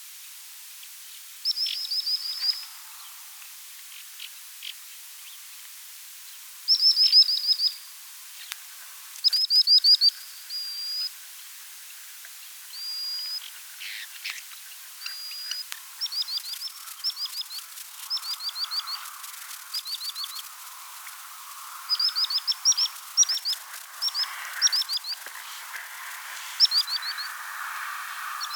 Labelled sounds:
Common Sandpiper (Actitis hypoleucos)